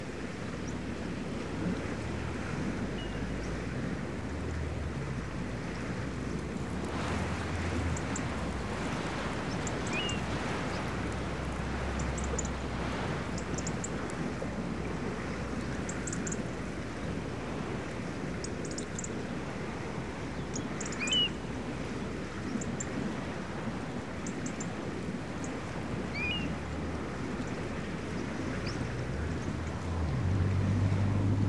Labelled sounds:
European Golden Plover (Pluvialis apricaria)
- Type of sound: flight call
- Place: Derrynafinnia, County Cork, Ireland
- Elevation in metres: 0
- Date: 2022-09-12 07:30